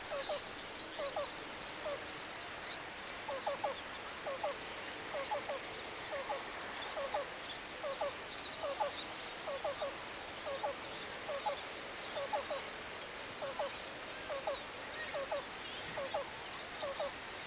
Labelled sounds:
Black-billed Cuckoo (Coccyzus erythropthalmus)
- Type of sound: song
- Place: Ipswich, Essex County, Massachusetts, United States
- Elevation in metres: 0
- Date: 2015-05-28 10:30
- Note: Trimmed in one spot to reduce wind noise. Otherwise unedited. Bird singing from dune scrub with stunted trees, including a few 5-m high birches. Sandy Point is the southern tip of Plum Island